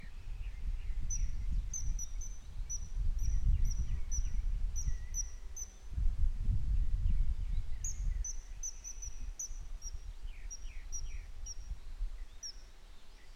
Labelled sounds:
Common Kingfisher (Alcedo atthis)
- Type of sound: call
- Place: Damyang, Jeollanam-do, South Korea
- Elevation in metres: 140
- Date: 2020-05-18 9:02